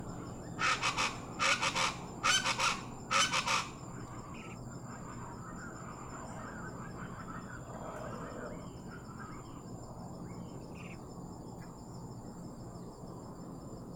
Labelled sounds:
Plain Chachalaca (Ortalis vetula)
- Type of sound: call
- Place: Chacalal, Benito Juárez, Quintana Roo, Mexico
- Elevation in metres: 10
- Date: 2020-09-14 07:00